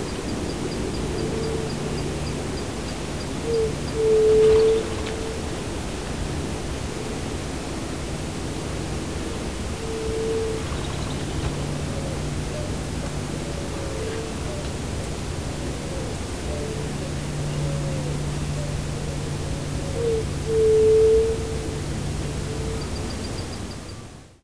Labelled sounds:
White-tipped Dove (Leptotila verreauxi)
- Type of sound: call